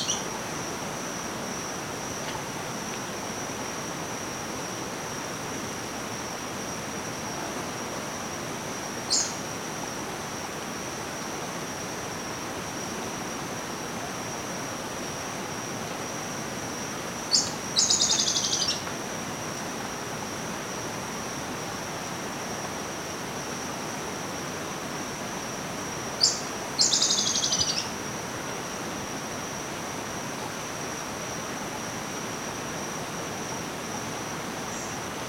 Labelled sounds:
Rufous-browed Tyrannulet (Phylloscartes superciliaris)